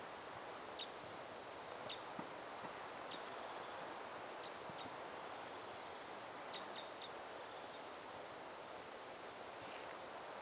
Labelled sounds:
Red Crossbill (Loxia curvirostra)
- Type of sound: flight call
- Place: Chapelle-des-Bois, Doubs, Bourgogne-Franche-Comté, France
- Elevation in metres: 1200
- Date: 2020-12-29 10:00